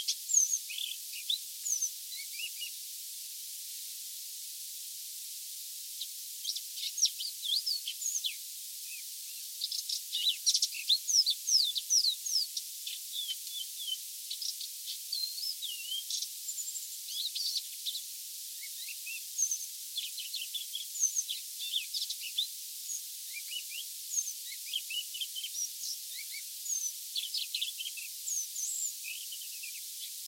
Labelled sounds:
Sabota Lark (Calendulauda sabota)
- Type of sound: song